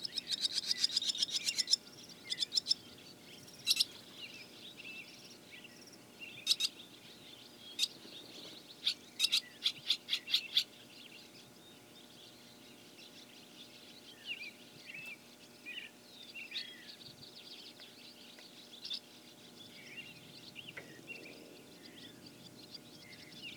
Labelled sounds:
Barn Swallow (Hirundo rustica)